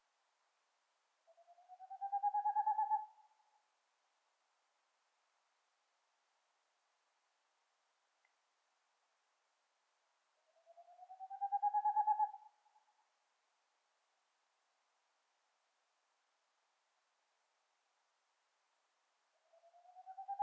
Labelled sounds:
Boreal Owl (Aegolius funereus)
- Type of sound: song
- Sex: male
- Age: adult
- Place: Stolowe Mts. National Park, Kłodzko County, Lower Silesian Voivodeship, Poland
- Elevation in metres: 700
- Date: 2020-05-03 23:30